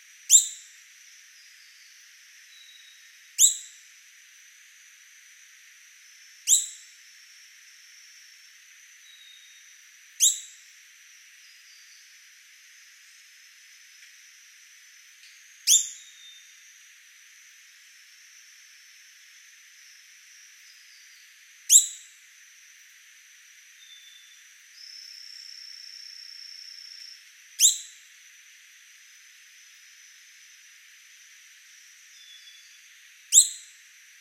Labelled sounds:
Scaly-throated Leaftosser (Sclerurus guatemalensis)
- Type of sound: alarm call